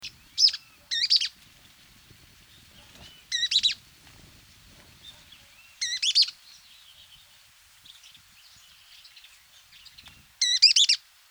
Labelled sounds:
Mouse-colored Tyrannulet (Phaeomyias murina)
- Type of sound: song
- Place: Anápolis, Paraíba do Sul, Rio de Janeiro, Brazil
- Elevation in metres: 550
- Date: 2017-09-02 09:20